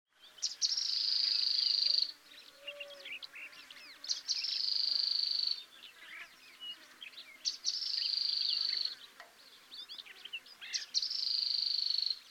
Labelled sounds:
Namaqua Warbler (Phragmacia substriata)
- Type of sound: song
- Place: Tangua river bridge south of Calvinia, Northern Cape, South Africa
- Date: 2017-09-19 15:00